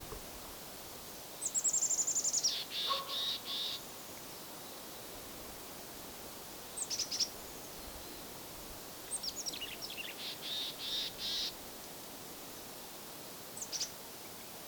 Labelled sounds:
Mountain Chickadee (Poecile gambeli)
- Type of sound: call
- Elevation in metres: 1600
- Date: 2017-03-10 16:29